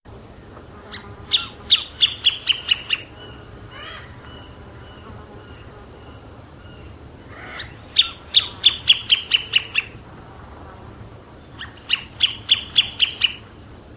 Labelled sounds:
Greater Thornbird (Phacellodomus ruber)
- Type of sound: song
- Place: Alto Araguaia, Mato Grosso, Brazil
- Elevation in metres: 650
- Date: 2013-08-25 07:40